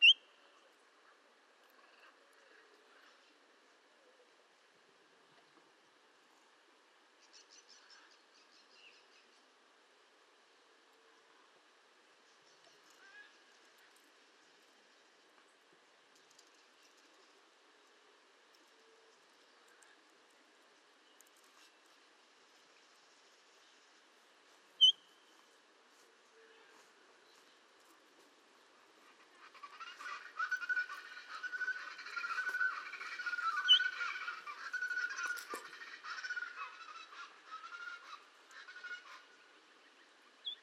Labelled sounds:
Streak-backed Oriole (Icterus pustulatus)